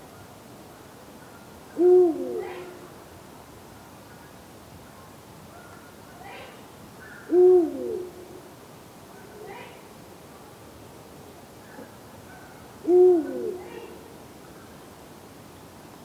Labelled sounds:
Eurasian Eagle-Owl (Bubo bubo)
- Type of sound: song